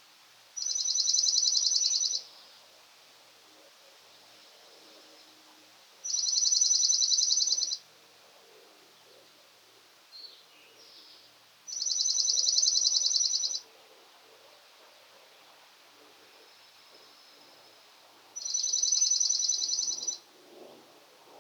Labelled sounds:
Dark-eyed Junco (Junco hyemalis)
- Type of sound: song